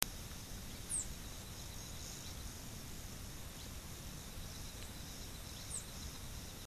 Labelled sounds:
Golden Tanager (Tangara arthus)
- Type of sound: call
- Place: La Luchata, above Galan, Serrania de los Yariguies, Santander, Colombia
- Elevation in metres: 2000